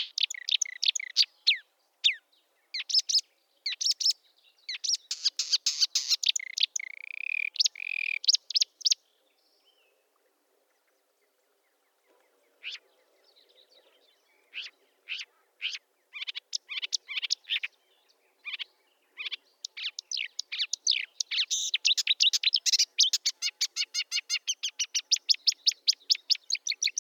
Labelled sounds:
Marsh Warbler (Acrocephalus palustris)
- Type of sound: song